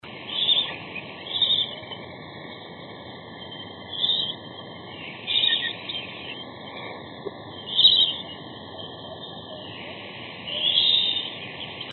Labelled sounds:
Brown-backed Parrotlet (Touit melanonotus)
- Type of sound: flight call
- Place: Alto Ribeira State Park (PETAR), São Paulo State, Brazil
- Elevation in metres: 550
- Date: 2012-11-07 09:00